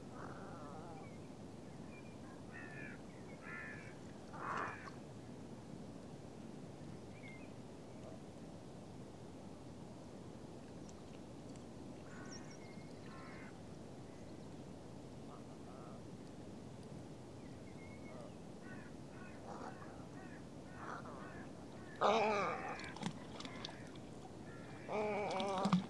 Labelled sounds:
Little Egret (Egretta garzetta)
- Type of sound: call